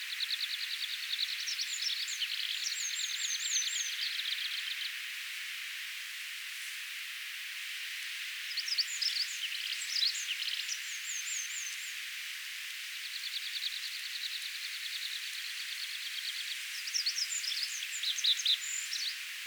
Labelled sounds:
Olive-backed Pipit (Anthus hodgsoni)
- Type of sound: song
- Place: Baikal Ringing Station, Tankhoy, Irkutsk, Russian Federation
- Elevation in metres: 440
- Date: 2018-06-06 08:46